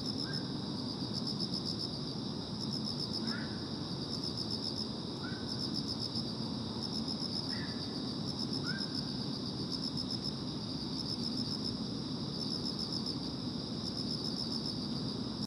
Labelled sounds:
Black-crowned Night Heron (Nycticorax nycticorax)